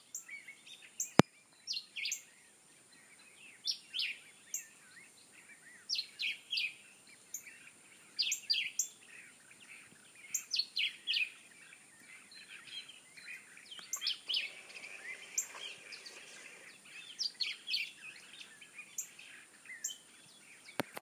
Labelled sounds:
Yellow-green Vireo (Vireo flavoviridis)
- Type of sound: song
- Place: Laguna Atascosa NWR - Kiskadee Trail, Cameron County, Texas, United States
- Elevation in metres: 10
- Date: 2015-06-27 09:00
- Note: Singing along Kiskadee Trail at Laguna Atascosa NWR near Visitor's Center